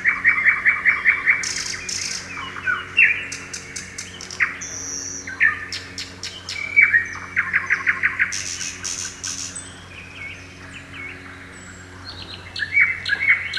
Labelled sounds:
Thrush Nightingale (Luscinia luscinia)
- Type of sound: song